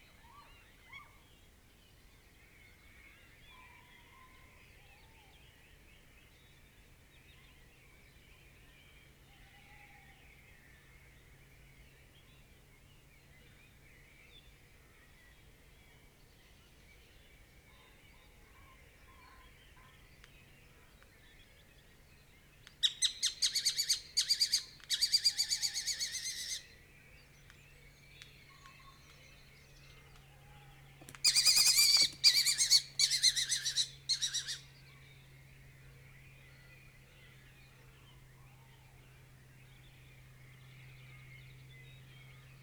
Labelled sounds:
Little Owl (Athene noctua)